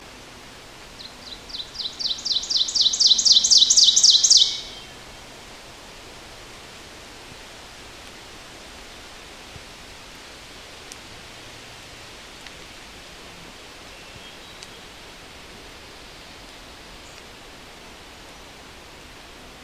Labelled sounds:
Ovenbird (Seiurus aurocapilla)
- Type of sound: song
- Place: French Mountain, Rome, Kennebec County, Maine, United States
- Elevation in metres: 220
- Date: 2015-06-13 12:29
- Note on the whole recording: Recorded in a mixed forest with northern hardwoods and scattered eastern hemlock and eastern white pine. Equipment: Olympus LS-10 and a Sennheiser ME-67 microphone. Modifications to the file: cropped